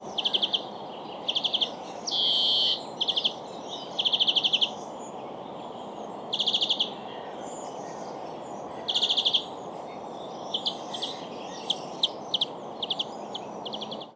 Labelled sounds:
European Greenfinch (Chloris chloris)
- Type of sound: song
- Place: Baggböle, Umeå, Västerbottens län, Sweden
- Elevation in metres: 10
- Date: 2017-05-03 06:30